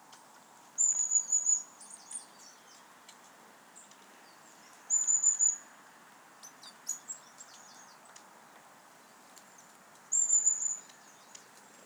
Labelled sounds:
Long-tailed Tit (Aegithalos caudatus)
- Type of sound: call
- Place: near Hessay, York, England, United Kingdom
- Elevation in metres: 20
- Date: 2023-10-29 12:30
- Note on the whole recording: contact calls, small feeding flock